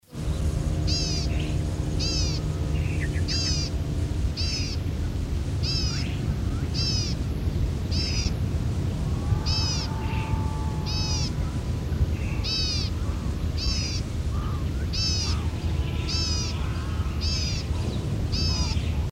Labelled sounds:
White-browed Gnatcatcher (Polioptila bilineata)
- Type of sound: call
- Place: Guayas: 3 km E Pacoa Beach, Ecuador
- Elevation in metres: 10
- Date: 2003-02-16